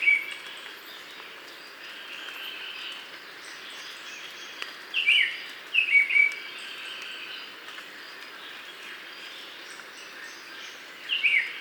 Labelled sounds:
Red-crowned Ant Tanager (Habia rubica)
- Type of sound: song